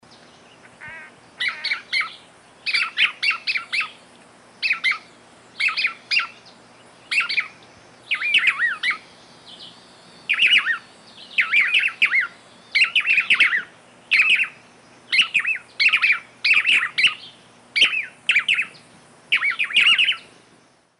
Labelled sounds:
Blue Manakin (Chiroxiphia caudata)
- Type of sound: song
- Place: Ubatuba, SP. Prumirim, Brazil
- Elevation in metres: 100
- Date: 1994-12-30 07:05
- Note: Secondary growth near humid forest. This is Song A in our DVD-ROM 'Birds of Brazil'